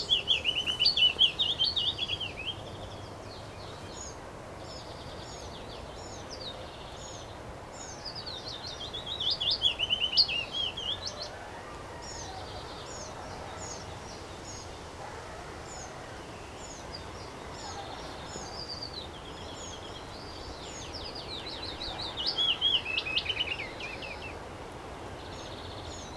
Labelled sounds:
Willow Warbler (Phylloscopus trochilus)